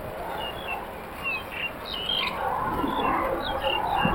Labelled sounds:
Vinous-breasted Starling (Acridotheres burmannicus)
- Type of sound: call
- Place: Phnom Penh, Russei Keo, Kandal, Cambodia
- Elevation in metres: 10
- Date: 2015-02-10 10:30